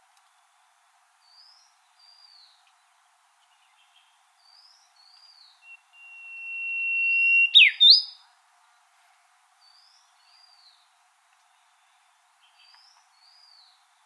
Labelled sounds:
Brown-flanked Bush Warbler (Horornis fortipes)
- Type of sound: song